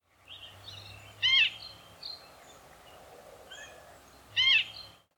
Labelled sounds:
Western Marsh Harrier (Circus aeruginosus)
- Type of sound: song
- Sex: male
- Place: Skärjavan, Rönnholm, Nordmaling Municipality, Västerbottens län, Sweden
- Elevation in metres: 10
- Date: 2020-05-05 06:00